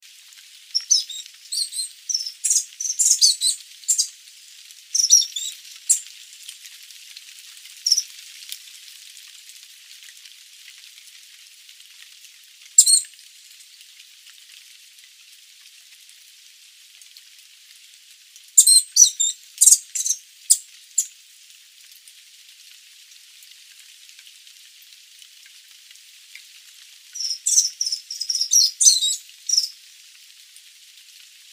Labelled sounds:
Sooty Babbler (Stachyris herberti)
- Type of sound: call?
- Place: Phong Nha-Ke Bang National Park, Vietnam
- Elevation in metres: 130
- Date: 2010-03-16